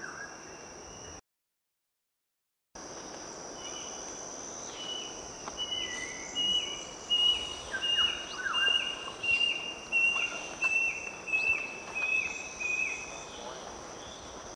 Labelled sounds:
Brush Cuckoo (Cacomantis variolosus)
- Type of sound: song